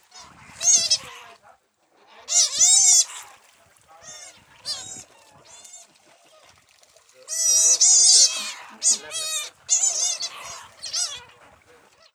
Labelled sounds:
Flesh-footed Shearwater (Ardenna carneipes)
- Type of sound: call
- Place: Near Brown's sea mount, Tasman Sea, Australia
- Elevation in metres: -510
- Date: 2024-03-16 12:00
- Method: in the hand
- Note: Pelagic. Birds were feeding at the slick close to the boat on the water surface